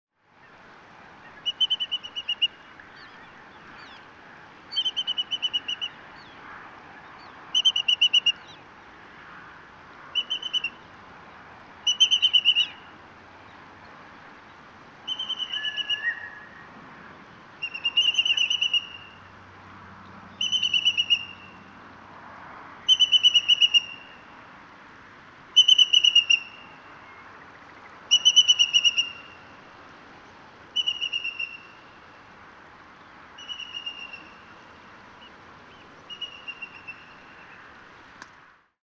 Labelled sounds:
Eurasian Whimbrel (Numenius phaeopus)
- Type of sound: call
- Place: Flauwerse Inlagen, Zeeland, Netherlands
- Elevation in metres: 0
- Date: 2020-07-16 21:15